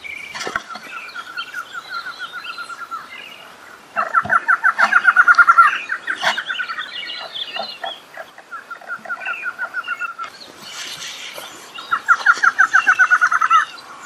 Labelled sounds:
Barred Antshrike (Thamnophilus doliatus)
- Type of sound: song
- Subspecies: capistratus
- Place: Sítio Pau Preto, Potengi-CE, Ceará, Brazil
- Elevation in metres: 550
- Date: 2019-01-07 15:12